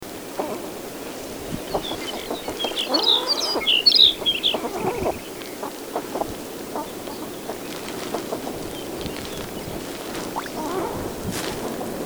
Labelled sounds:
Spectacled Eider (Somateria fischeri)
- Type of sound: call
- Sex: female, male
- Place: Gaswell Road, Barrow, North Slope Borough, Alaska, United States
- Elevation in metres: 0
- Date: 2015-06-14 16:42
- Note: Quiet calling by two males and a female feeding. Probably the female making most of the vocalisations